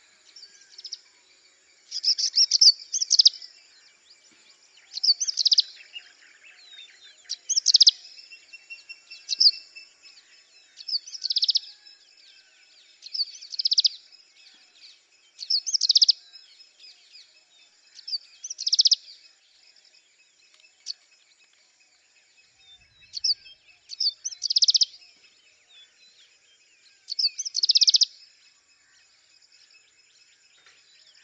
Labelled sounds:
Grey-breasted Prinia (Prinia hodgsonii)
- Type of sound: song